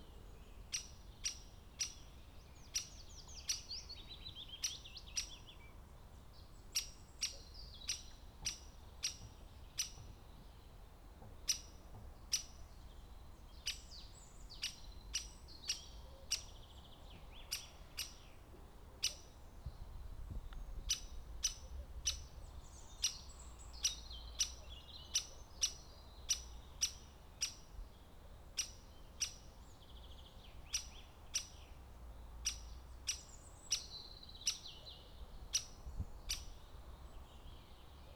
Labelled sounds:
Great Spotted Woodpecker (Dendrocopos major)